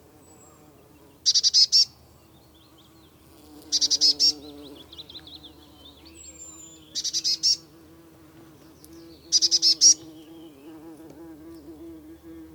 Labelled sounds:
Eurasian Blue Tit (Cyanistes caeruleus)
- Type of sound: song